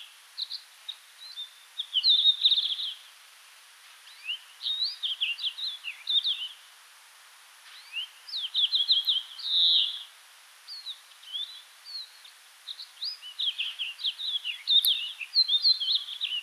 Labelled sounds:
Crested Lark (Galerida cristata)